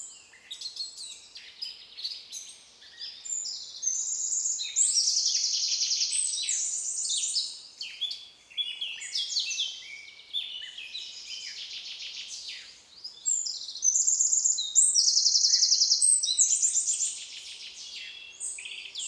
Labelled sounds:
Eurasian Wren (Troglodytes troglodytes)